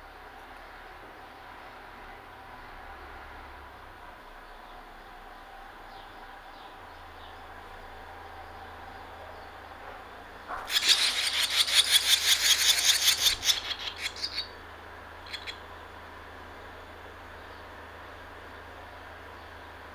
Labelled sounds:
Barn Swallow (Hirundo rustica)
- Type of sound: begging call